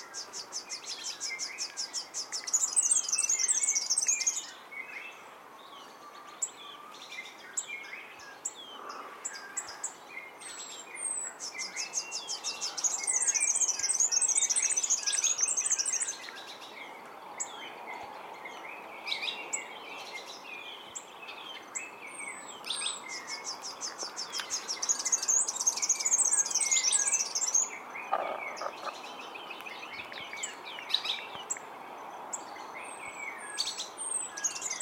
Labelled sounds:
Southern Double-collared Sunbird (Cinnyris chalybeus)
- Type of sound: song